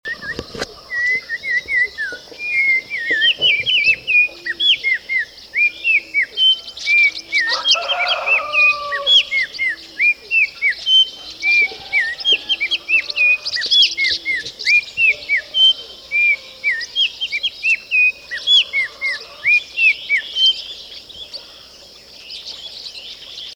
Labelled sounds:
Yellow-backed Oriole (Icterus chrysater)
- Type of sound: song
- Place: Predio San Miguel - Elías, Huila, Colombia
- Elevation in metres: 1300
- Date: 2022-01-08 07:30